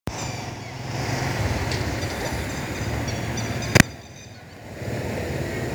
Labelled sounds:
Red-wattled Lapwing (Vanellus indicus)
- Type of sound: call
- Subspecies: atronuchalis
- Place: Tambon Sai Ma, Amphoe Mueang Nonthaburi, Chang Wat Nonthaburi, Thailand
- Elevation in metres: 10
- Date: 2018-01-20 19:30
- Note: Make an appearance only when the sun is completely set